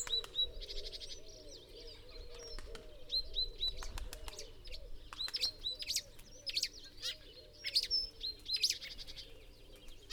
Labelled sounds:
Great Tit (Parus major)
- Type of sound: call